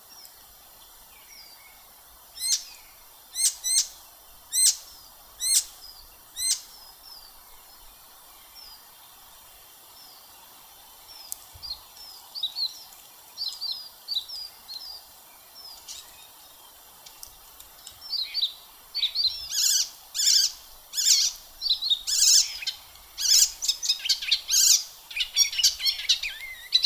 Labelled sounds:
Icterine Warbler (Hippolais icterina)
- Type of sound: song